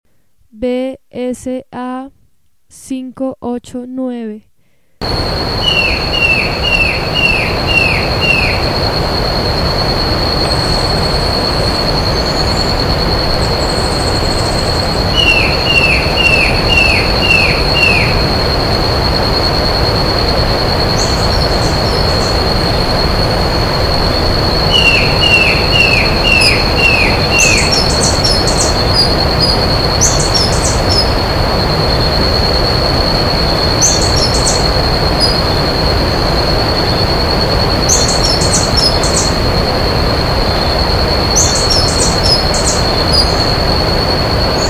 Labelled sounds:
Blue-lored Antbird (Percnostola immaculata)
- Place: PNN Tamá, san Isidro Finca don Pablo Contreras, Colombia
- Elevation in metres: 1150
- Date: 1999-09-26